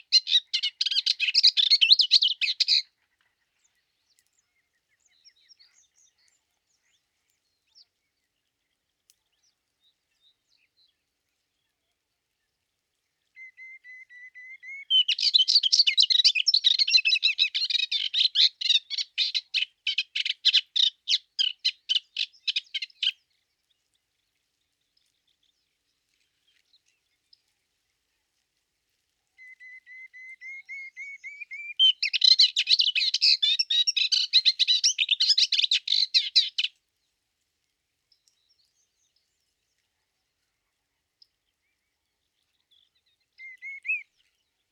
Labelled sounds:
Moustached Warbler (Acrocephalus melanopogon)
- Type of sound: song